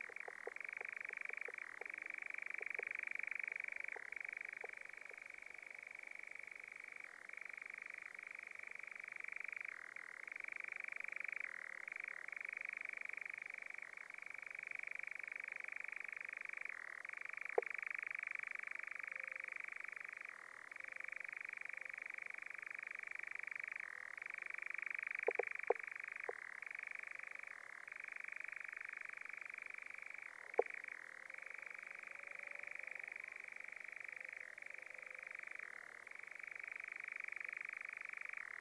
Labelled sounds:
European Nightjar (Caprimulgus europaeus)
- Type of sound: song